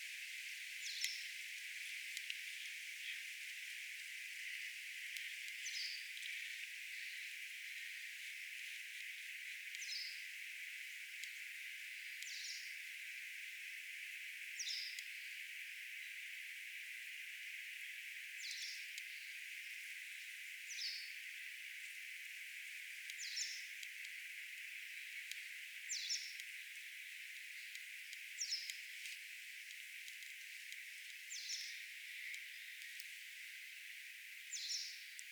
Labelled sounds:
White Wagtail (Motacilla alba)
- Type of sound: call